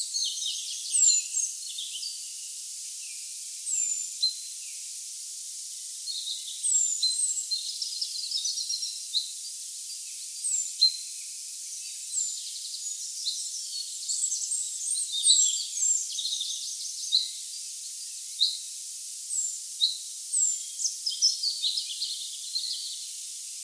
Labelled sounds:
European Robin (Erithacus rubecula)
- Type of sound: alarm call